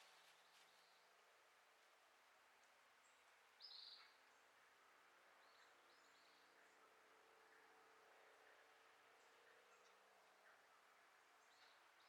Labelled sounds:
Tropical Kingbird (Tyrannus melancholicus)
- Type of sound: Dawn song